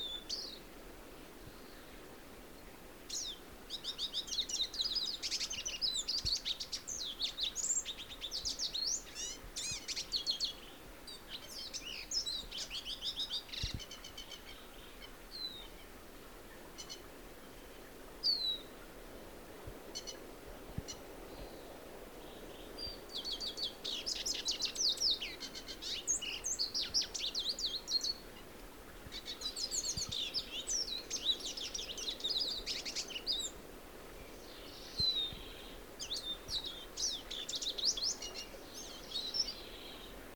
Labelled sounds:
Lesser Goldfinch (Spinus psaltria)
- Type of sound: song